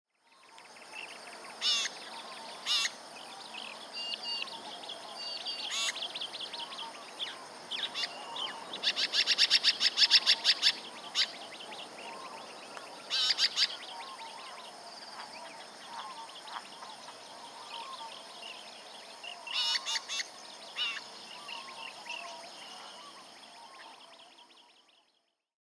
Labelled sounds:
Black-faced Woodswallow (Artamus cinereus)
- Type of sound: call
- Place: Normanton, Carpentaria Shire, Queensland, Australia
- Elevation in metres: 0
- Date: 2022-02-02 08:30